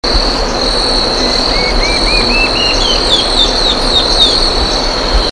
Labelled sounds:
Olivaceous Woodcreeper (Sittasomus griseicapillus)
- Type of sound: song
- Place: el Dorado, Leimebamba, Amazonas, Peru
- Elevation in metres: 1750
- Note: female?